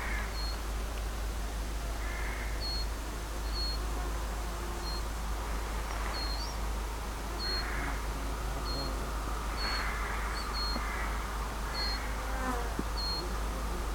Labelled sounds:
Common Chiffchaff (Phylloscopus collybita)
- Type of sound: call